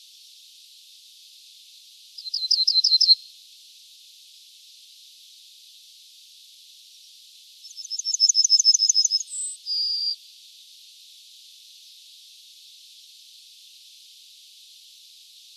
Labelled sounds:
Yellowhammer (Emberiza citrinella)